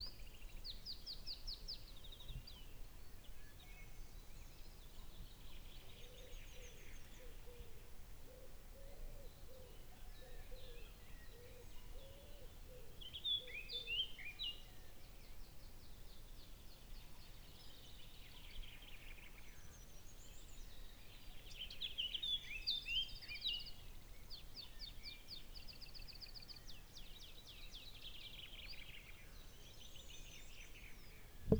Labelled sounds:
Atlantic Canary (Serinus canaria)
- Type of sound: song
- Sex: male
- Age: adult
- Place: Mata do Estado, Portugal
- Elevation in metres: 300
- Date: 2023-07-02 21:24